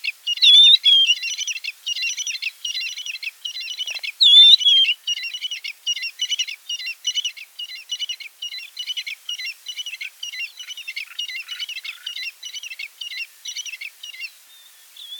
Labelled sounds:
Rufous-naped Lark (Mirafra africana)
- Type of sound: song